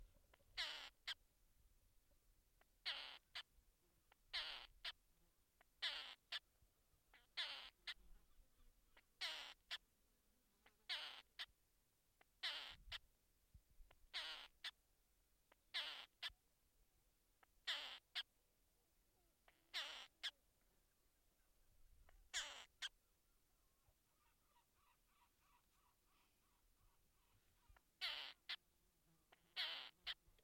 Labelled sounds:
European Storm Petrel (Hydrobates pelagicus)
- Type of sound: call, song
- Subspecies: pelagicus
- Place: Skokholm Island, Pembrokeshire, United Kingdom
- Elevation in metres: 30
- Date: 2015-07-05 12:55